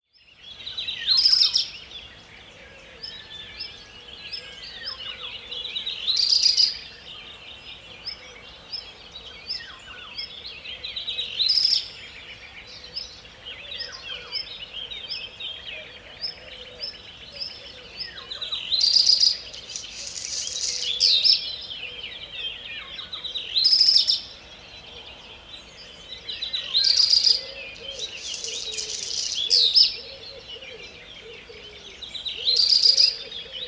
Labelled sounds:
Black Redstart (Phoenicurus ochruros)
- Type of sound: song
- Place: Cordes-sur-Ciel, Tarn, Occitanie, France
- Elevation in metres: 280
- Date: 2022-05-21 06:05
- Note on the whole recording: High-pass filtered. r4r + clippy em272